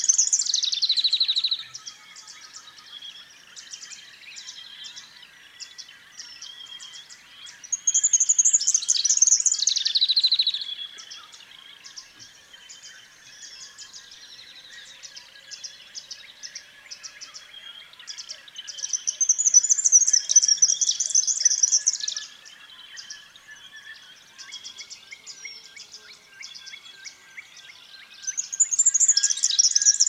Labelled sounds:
Splendid Fairywren (Malurus splendens)
- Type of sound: song